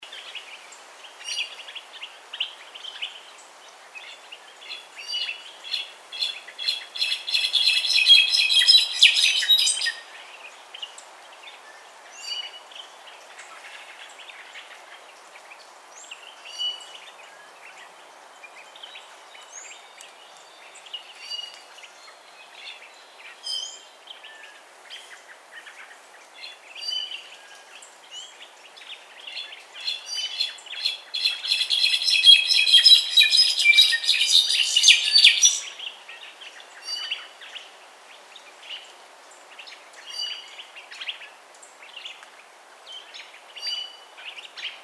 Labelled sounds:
Brown-backed Solitaire (Myadestes occidentalis)
- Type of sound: call, song
- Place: Yuvila Rd, La Cumbre, Oaxaca, Mexico
- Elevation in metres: 2800
- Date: 2016-01-22 15:30
- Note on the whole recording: Natural songs from an unseen bird (another calling nearby) perched in understory of humid oak forest on steep slope with some fruiting trees nearby